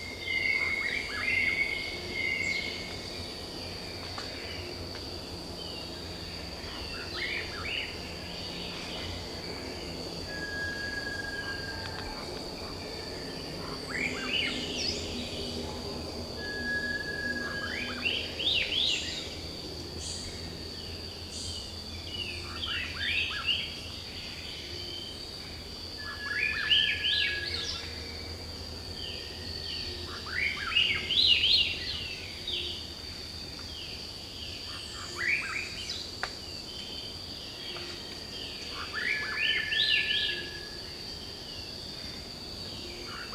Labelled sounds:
Little Tinamou (Crypturellus soui)
- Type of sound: song